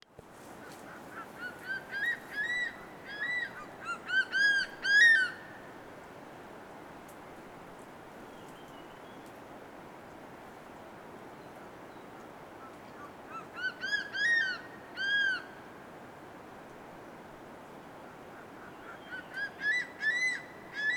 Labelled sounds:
Crested Serpent Eagle (Spilornis cheela)
- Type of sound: song
- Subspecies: hoya
- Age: adult
- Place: Taiwan, Hualien County, Taiwan Province
- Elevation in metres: 900
- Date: 2013-04-16 08:12